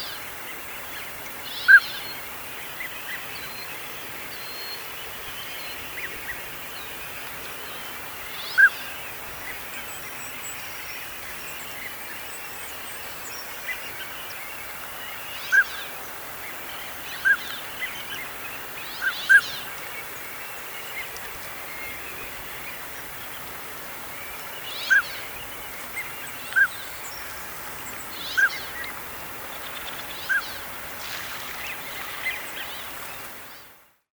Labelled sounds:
Northern Pintail (Anas acuta)
- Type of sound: call